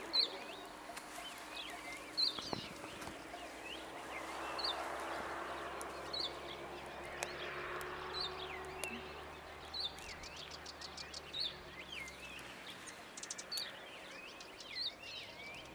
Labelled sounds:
Palestine Sunbird (Cinnyris osea)
- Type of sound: call
- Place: Dana, Bsaira District, Tafilah Governorate, Jordan
- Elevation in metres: 1000
- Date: 2023-04-06 13:30